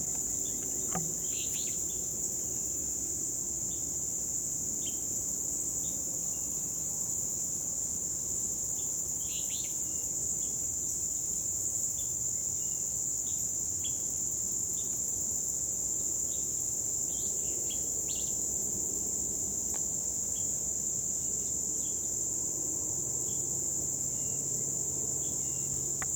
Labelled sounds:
Alder Flycatcher (Empidonax alnorum)
- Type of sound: call, song, , "pip", "reeooee" calls
- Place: 4 (near Mansfield), Red River Parish, Louisiana, United States
- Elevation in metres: 40
- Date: 2014-08-08 07:13